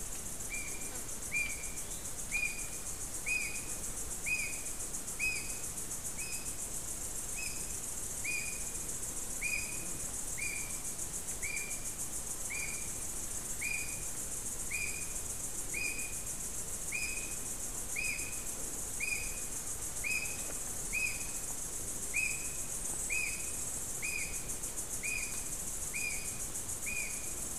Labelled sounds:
Ornate Hawk-Eagle (Spizaetus ornatus)
- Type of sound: call